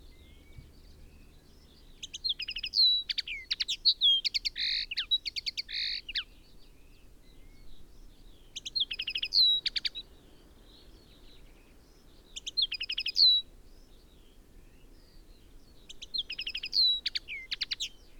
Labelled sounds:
Common Linnet (Linaria cannabina)
- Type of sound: song
- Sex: male
- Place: Ryedale District (near Helperthorpe), North Yorkshire, England, United Kingdom
- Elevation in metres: 80
- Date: 2014-04-27 07:38